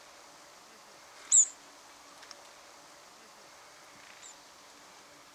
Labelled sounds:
Olive-backed Pipit (Anthus hodgsoni)
- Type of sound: flight call
- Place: Argalant, Töv, Mongolia
- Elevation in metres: 1200
- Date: 2022-09-10 08:00